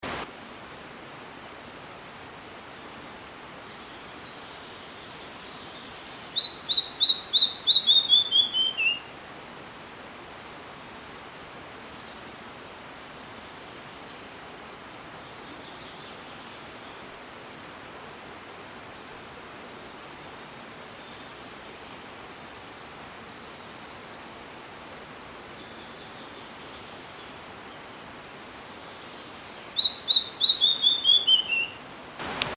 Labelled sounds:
Red-breasted Flycatcher (Ficedula parva)
- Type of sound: song
- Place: Velem, Péterics-forrás, Hungary
- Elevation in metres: 440
- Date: 2023-06-03 09:00